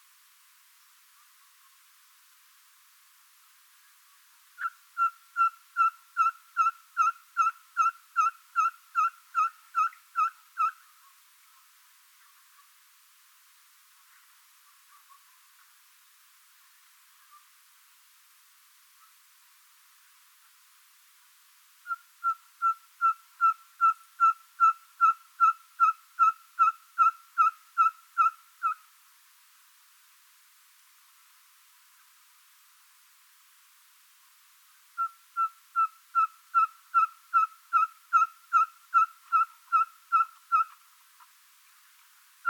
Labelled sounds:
Ferruginous Pygmy Owl (Glaucidium brasilianum)
- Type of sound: song